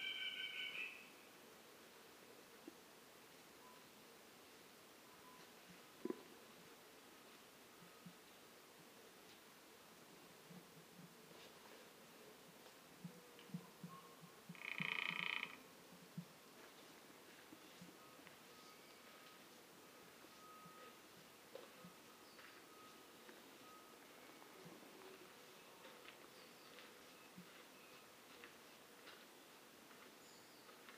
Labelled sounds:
Ladder-backed Woodpecker (Dryobates scalaris)
- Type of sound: drumming